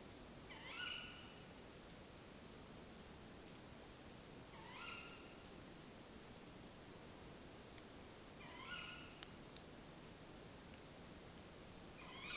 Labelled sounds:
Tawny Owl (Strix aluco)